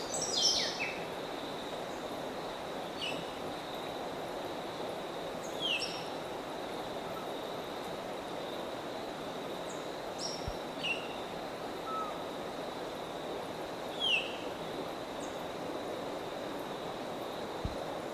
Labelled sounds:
Giant Sunbird (Dreptes thomensis)
- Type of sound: song